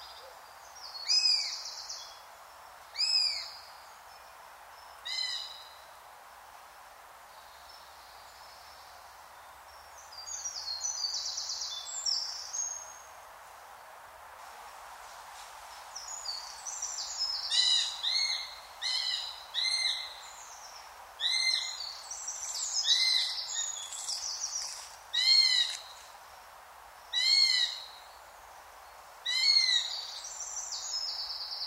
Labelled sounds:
Eurasian Sparrowhawk (Accipiter nisus)
- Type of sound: Calls of fledgelings